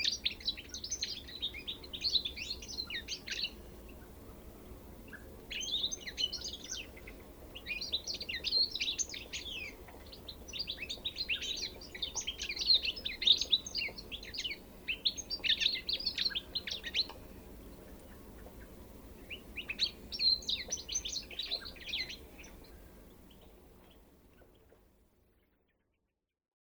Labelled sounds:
European Goldfinch (Carduelis carduelis)